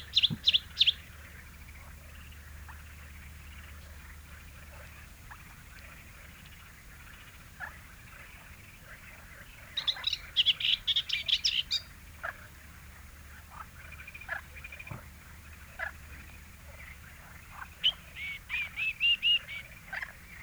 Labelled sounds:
Moustached Warbler (Acrocephalus melanopogon)
- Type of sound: song